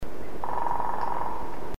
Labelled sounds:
Hjelmsvartspett (Dryocopus galeatus)
- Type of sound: drumming
- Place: Mbaracayú, Canindeyu, Paraguay
- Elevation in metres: 200
- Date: 1996-04-18 6:00